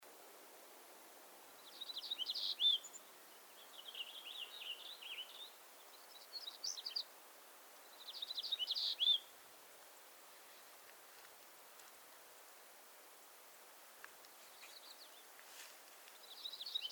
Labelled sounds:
Black-throated Grey Warbler (Setophaga nigrescens)
- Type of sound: song
- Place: La Corona Arriba, Sierra San Pedro Martir, Baja California, Mexico
- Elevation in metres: 2500
- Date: 2001-06-15